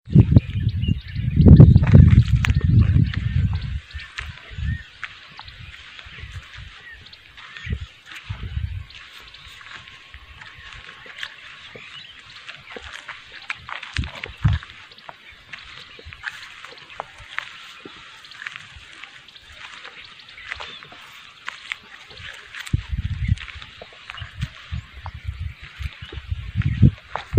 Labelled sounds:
African Firefinch (Lagonosticta rubricata)
- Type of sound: call, flight call
- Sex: male
- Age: adult
- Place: Mandegee farm, oloitoktok, Kenya
- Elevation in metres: 1500
- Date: 2021-06-20 09:12